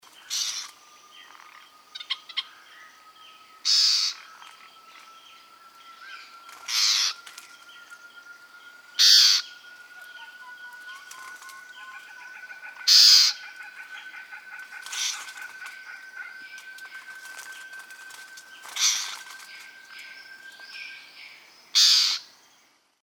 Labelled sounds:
Ochre-rumped Antbird (Drymophila ochropyga)
- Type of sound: call
- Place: Boa Nova, BA - wet forest, Brazil
- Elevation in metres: 825
- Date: 2001-11-07 06:28
- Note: In distance Brown Capuchin Monkey (Cebus apella)